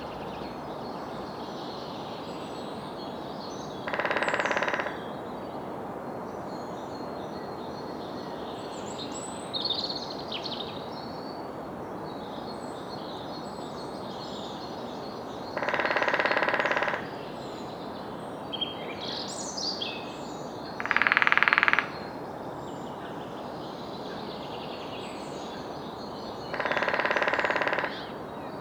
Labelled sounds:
Lesser Spotted Woodpecker (Dryobates minor)
- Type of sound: drumming